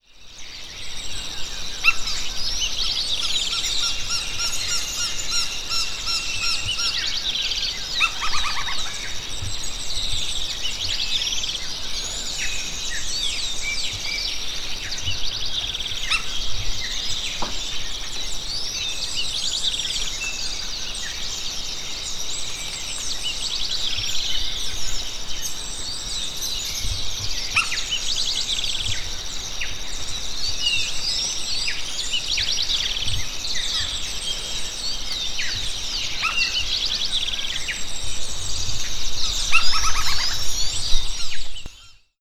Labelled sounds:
Lineated Woodpecker (Dryocopus lineatus)
- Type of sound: song
- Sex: female
- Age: adult
- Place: El Dorado, Misiones, Argentina
- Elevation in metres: 260
- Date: 2017-10-14 06:00